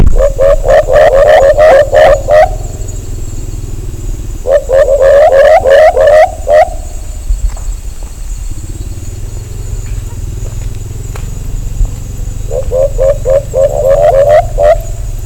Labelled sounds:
Alor Boobook (Ninox plesseni)
- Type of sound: song
- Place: Pantar Island, mangrove near Baranusa, Indonesia
- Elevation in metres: 0
- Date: 2009-09-04 20:00
- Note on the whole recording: This was the first observation of this taxon (species) on Pantar. Also photographed